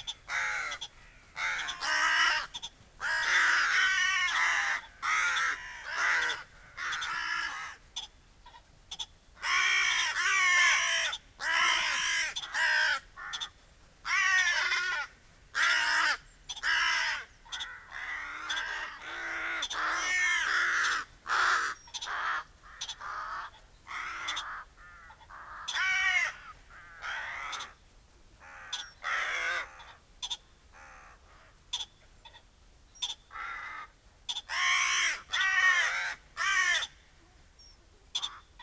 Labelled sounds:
Carrion Crow (Corvus corone)